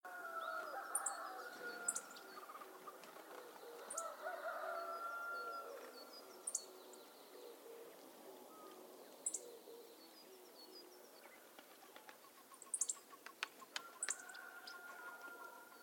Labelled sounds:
Meadow Bunting (Emberiza cioides)
- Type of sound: call
- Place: Chilgok-gun, Gyeongsangbuk-do, South Korea
- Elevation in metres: 320
- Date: 2017-04-04 08:30